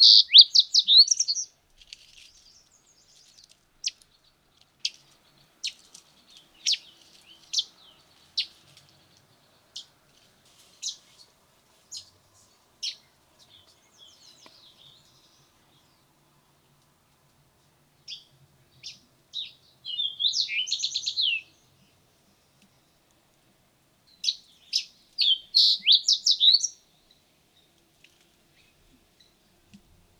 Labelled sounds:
Sooty Fox Sparrow (Passerella unalaschcensis)